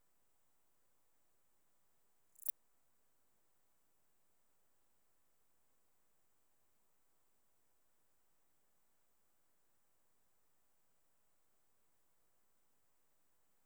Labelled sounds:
Stal's Saddle Bush-cricket (Lluciapomaresius stalii)
- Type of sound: calling song
- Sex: male
- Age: adult
- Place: (Madrid) Alto de Navocerrada, 12 july 2019 loc 2, Spain
- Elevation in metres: 2150
- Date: 2019-07-15 03:16
- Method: studio recording